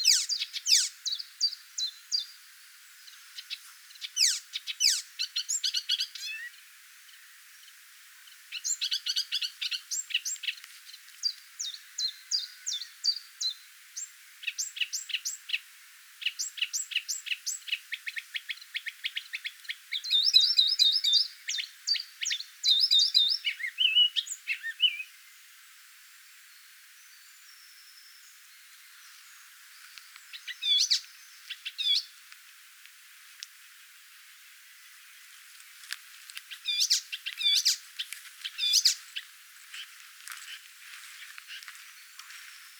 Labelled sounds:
Icterine Warbler (Hippolais icterina)
- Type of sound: song